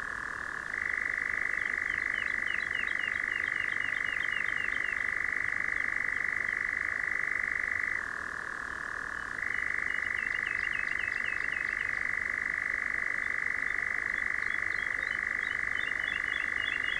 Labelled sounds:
European Nightjar (Caprimulgus europaeus)
- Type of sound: song